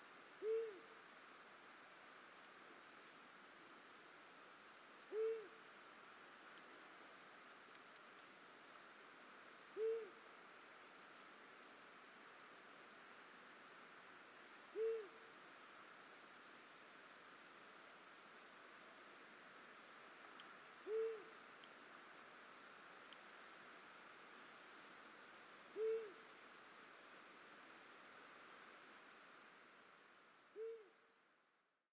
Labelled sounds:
Long-eared Owl (Asio otus)
- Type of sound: song